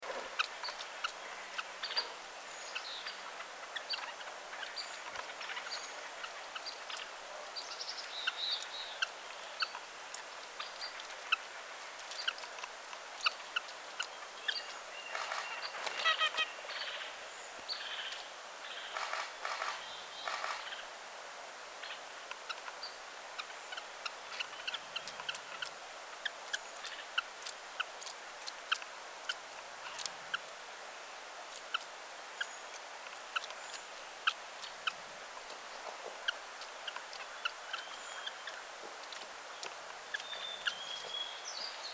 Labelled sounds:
Red-breasted Nuthatch (Sitta canadensis)
- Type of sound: call, foraging calls
- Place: Buckhorn Campground, San Gabriel Mountains, Los Angeles County, California, United States
- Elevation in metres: 2000
- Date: 2015-05-07 15:15